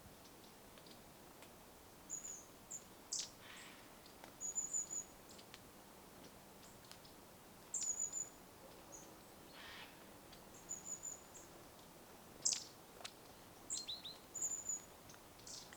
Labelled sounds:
Long-tailed Tit (Aegithalos caudatus)